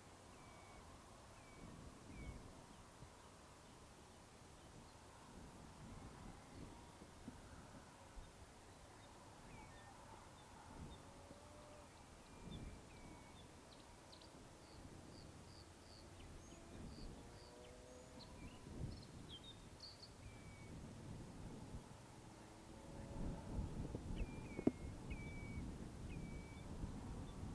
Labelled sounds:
Common Redshank (Tringa totanus)
- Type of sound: call